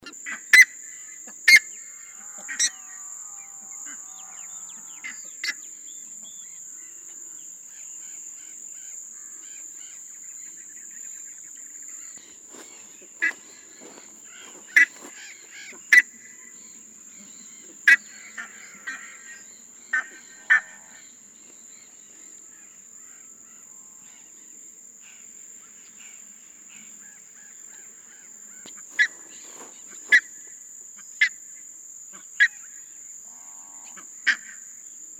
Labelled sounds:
Buff-necked Ibis (Theristicus caudatus)
- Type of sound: call
- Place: Aquidauana, MS. Fazenda Aguapé, Brazil
- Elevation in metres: 130
- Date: 2004-07-15 16:40
- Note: Pasture with scattered trees - pair - natural calls at our approach